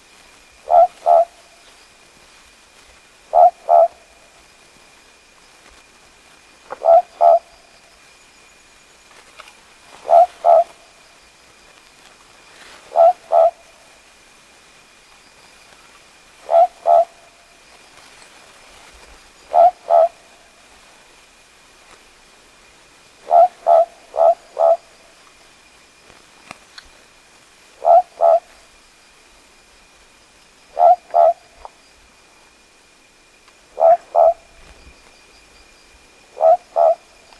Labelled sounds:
Australian Boobook (Ninox boobook)